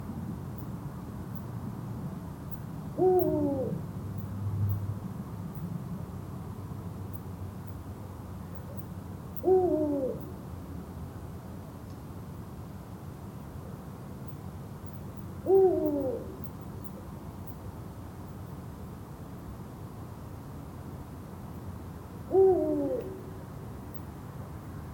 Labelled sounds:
Eurasian Eagle-Owl (Bubo bubo)
- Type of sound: song
- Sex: male
- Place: Kalmthout, Antwerpen, Vlaanderen, Belgium
- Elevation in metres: 20
- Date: 2020-09-20 02:00